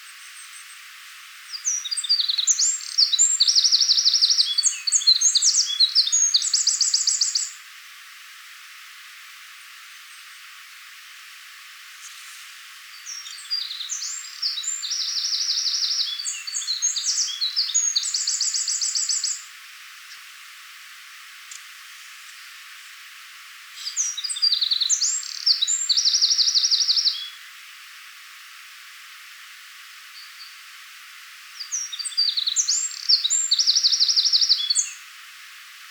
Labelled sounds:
Eurasian Wren (Troglodytes troglodytes)
- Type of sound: song
- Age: adult
- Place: Rikshospitalet, Oslo kommune, Oslo, Norway
- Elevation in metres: 130
- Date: 2021-04-28 06:30
- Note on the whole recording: SD Mixpre3 II EM-172 stereo